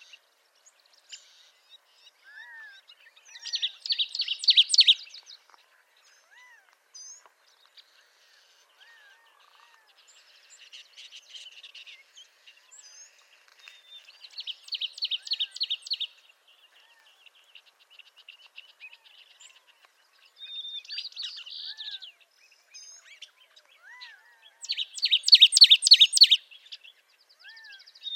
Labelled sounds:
Canyon Towhee (Melozone fusca)
- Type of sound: dawn song